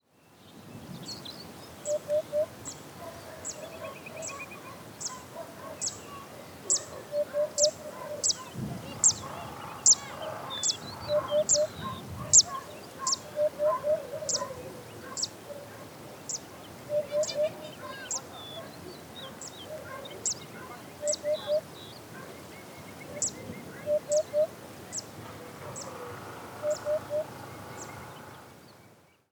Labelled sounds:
Zitting Cisticola (Cisticola juncidis)
- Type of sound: flight call
- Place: Salinas da Ribeira do Almargem, Tavira, Faro, Portugal
- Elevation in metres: 0
- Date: 2021-04-10 11:08